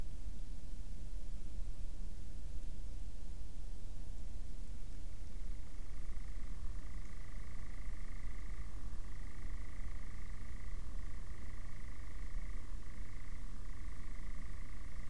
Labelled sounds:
European Nightjar (Caprimulgus europaeus)
- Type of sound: song
- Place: Bishops Wood, near Chipnall, Shropshire/Staffordshire, England, United Kingdom
- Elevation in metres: 140
- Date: 2020-05-21 02:30